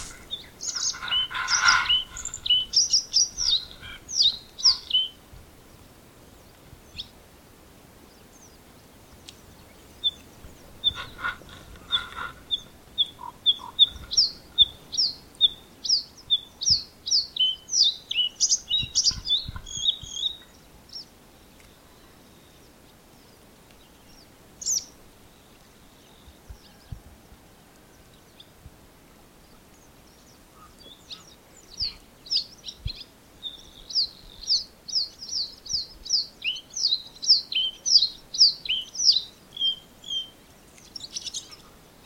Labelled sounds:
Bluethroat (Luscinia svecica)
- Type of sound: song
- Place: Waniewo, Narew National Park, Podlaskie Voivodeship, Poland
- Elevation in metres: 110
- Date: 2021-04-13 10:00